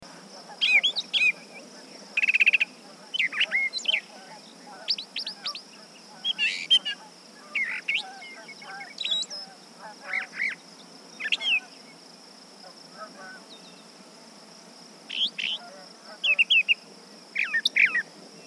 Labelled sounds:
Brown Thrasher (Toxostoma rufum)
- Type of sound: song
- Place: Fort Peck Frontage Ponds, Valley County, Montana, United States
- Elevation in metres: 600
- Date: 2017-05-29 18:20